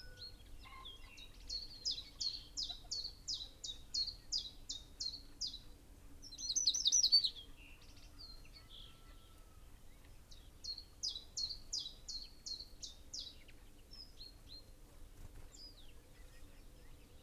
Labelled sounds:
Common Chiffchaff (Phylloscopus collybita)
- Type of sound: song